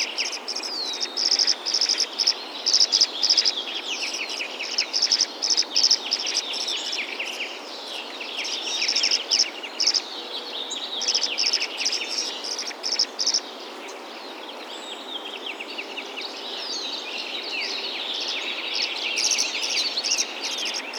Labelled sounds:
Tree Swallow (Tachycineta bicolor)
- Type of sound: song